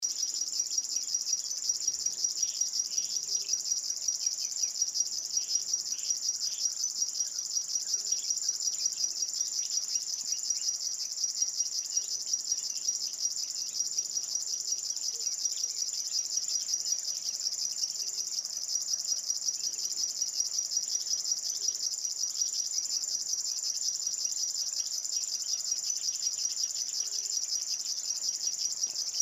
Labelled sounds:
River Warbler (Locustella fluviatilis)
- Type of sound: song
- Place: Zięby, Warmińsko-Mazurskie Voivodeship, Poland
- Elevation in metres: 103
- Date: 2012-06-14 3:00
- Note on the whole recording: roe dear barking in the background